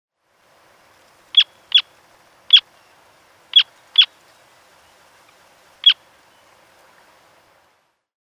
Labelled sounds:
Semipalmated Plover (Charadrius semipalmatus)
- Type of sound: call
- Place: Biolab Road, Canaveral National Seashore, Brevard County, Florida, United States
- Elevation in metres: 0
- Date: 2014-06-05 13:28
- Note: relatively alone on shore, perhaps reacting to shorebirds flying over on lagoon shore